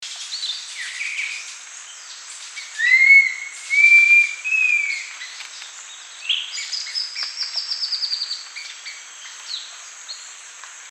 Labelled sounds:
Rufous Mourner (Rhytipterna holerythra)
- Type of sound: call
- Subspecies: holerythra
- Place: Esquinas lodge, Piedras Blancas NP, Puntarenas, Costa Rica
- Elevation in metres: 260
- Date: 2016-12-13 10:36